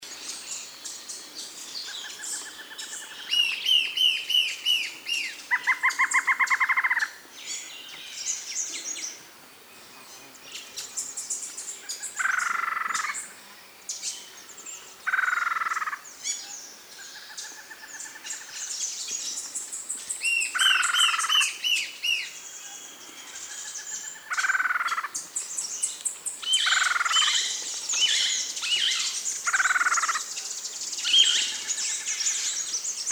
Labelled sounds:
Planalto Slaty Antshrike (Thamnophilus pelzelni)
- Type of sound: call, song
- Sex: female, male
- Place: Lençois, Bahia. Road to Remanso, Brazil
- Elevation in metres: 480
- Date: 2001-11-20 05:33